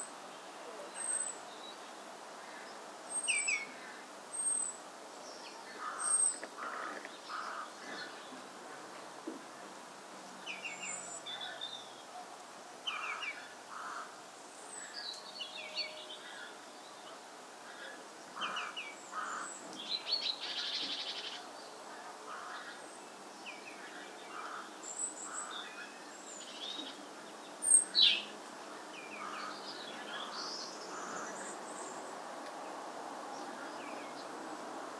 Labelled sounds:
Common Greenshank (Tringa nebularia)